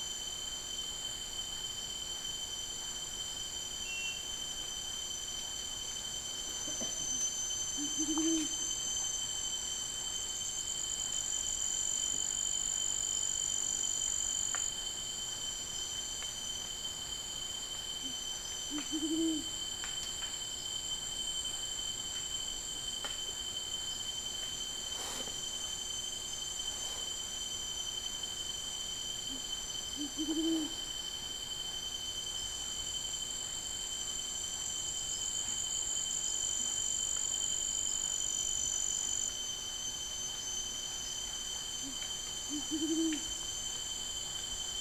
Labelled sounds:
Brown Wood Owl (Strix leptogrammica)
- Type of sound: song